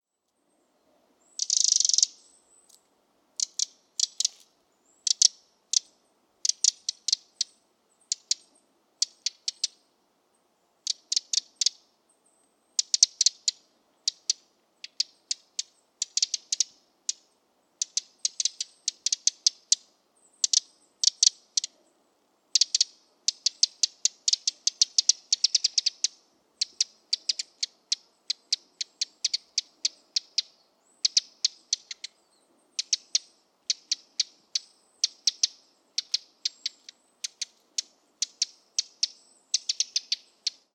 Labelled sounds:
Eurasian Wren (Troglodytes troglodytes)
- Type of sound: alarm call
- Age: adult
- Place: Överrödå, Umeå, Västerbottens län, Sweden
- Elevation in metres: 280
- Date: 2020-08-06 08:00
- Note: Juvenile close by